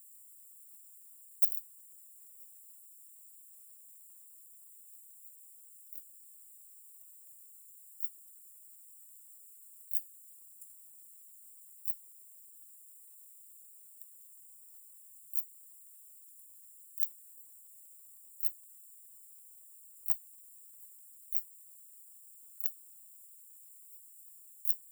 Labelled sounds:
Mediterranean Katydid (Phaneroptera nana)
- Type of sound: courtship song
- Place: Tel Aviv, Zoological Garden, Israel
- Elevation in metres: 40
- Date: 2022-10-07 19:17
- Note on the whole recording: 7 kHz high pass filtering. 96 kHz sampling frequency. Several specimens caught before from the same location and identified by natural history museum